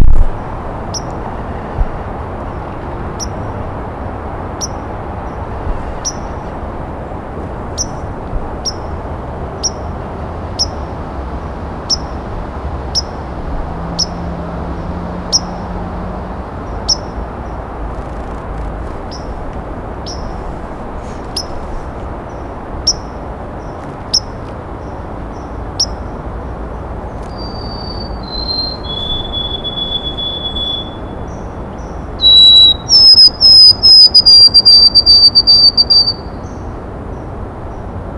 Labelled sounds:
White-throated Sparrow (Zonotrichia albicollis)
- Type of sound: song